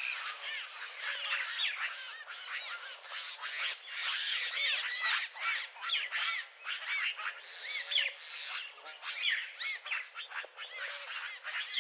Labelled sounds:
Red-rumped Cacique (Cacicus haemorrhous)
- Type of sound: song